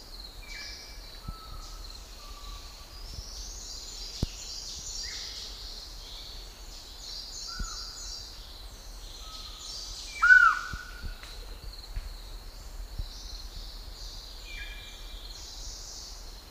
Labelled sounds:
Sao Tome Scops Owl (Otus hartlaubi)
- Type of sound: song